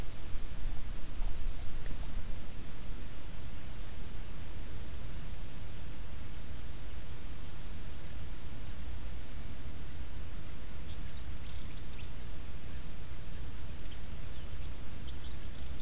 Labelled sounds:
Dusky Grasswren (Amytornis purnelli)
- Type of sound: song
- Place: Honeymoon Range, Barkly Shire, Northern Territory, Australia
- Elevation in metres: 380
- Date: 2017-05-27 07:35
- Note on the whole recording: ARU recording. This is a long sequence of full song. The bird(s) gradually move closer to the recorder